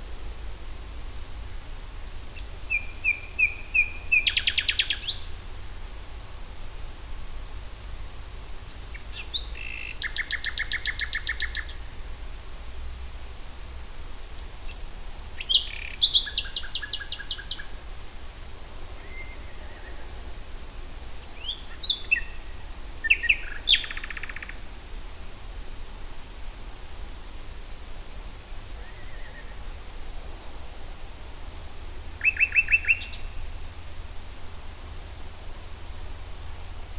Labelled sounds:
Common Nightingale (Luscinia megarhynchos)
- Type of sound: song